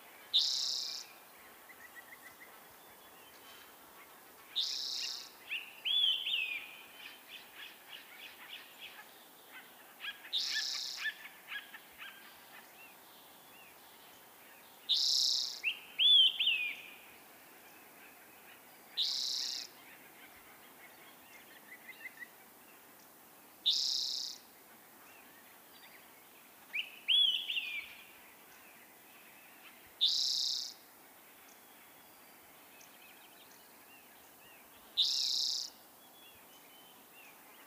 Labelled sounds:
Olive-sided Flycatcher (Contopus cooperi)
- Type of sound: song